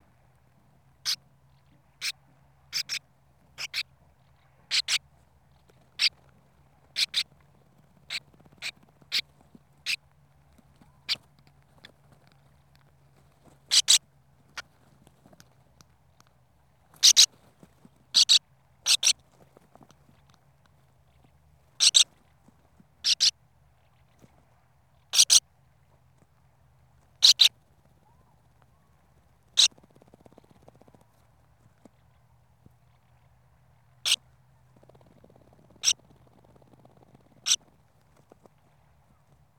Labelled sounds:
Sand Martin (Riparia riparia)
- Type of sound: begging call, hatchling or nestling
- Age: nestling
- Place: near Wylam, Tyne and Wear, England, United Kingdom
- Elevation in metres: 0
- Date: 1999-06-22 11:00
- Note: at rest in nest; very close, mic placed in nest